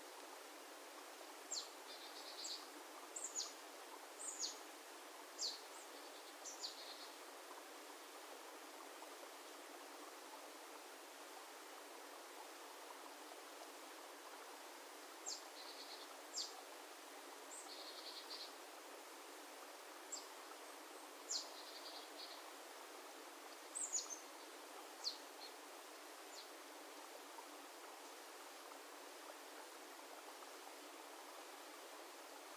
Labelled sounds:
Marsh Tit (Poecile palustris)
- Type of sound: call